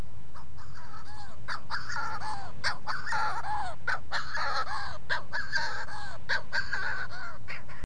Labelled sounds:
Manx Shearwater (Puffinus puffinus)
- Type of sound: flight call
- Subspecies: puffinus
- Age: adult
- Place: Arrondissement de Brest (near Ouessant), Finistère, Bretagne, France
- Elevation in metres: 60
- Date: 2021-05-14 01:00